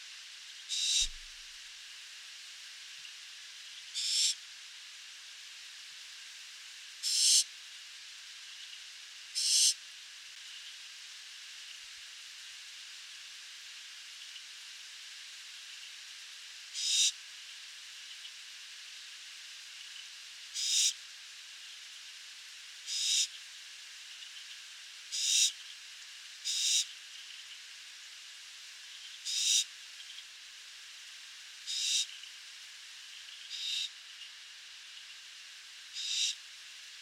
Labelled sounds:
American Barn Owl (Tyto furcata)
- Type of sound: begging call, call
- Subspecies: pratincola
- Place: Аројо Секо, Xico, Veracruz, Mexico
- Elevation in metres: 1400
- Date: 2021-01-16 22:30